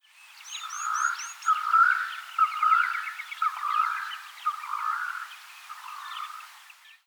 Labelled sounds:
Swainson's Spurfowl (Pternistis swainsonii)
- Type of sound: call
- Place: Klerksdorp, Southern DC, North West, South Africa
- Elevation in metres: 1400
- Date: 2019-09-07 07:30
- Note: Calling from large patch of thorn trees